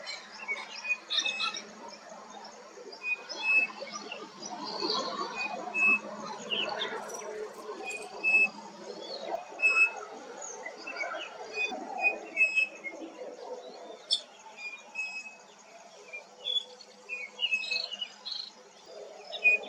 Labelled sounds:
Striped Cuckoo (Tapera naevia)
- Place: Taratara, Venezuela
- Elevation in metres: 40
- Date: 2021-04-18 14:30